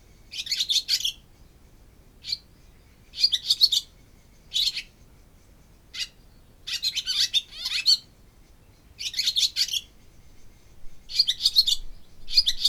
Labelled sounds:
Barn Swallow (Hirundo rustica)
- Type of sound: call